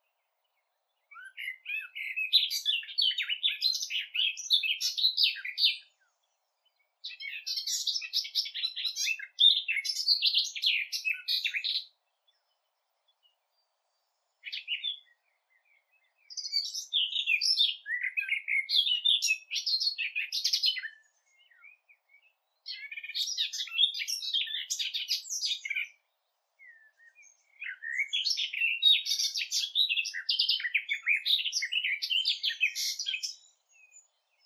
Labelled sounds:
Garden Warbler (Sylvia borin)
- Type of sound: song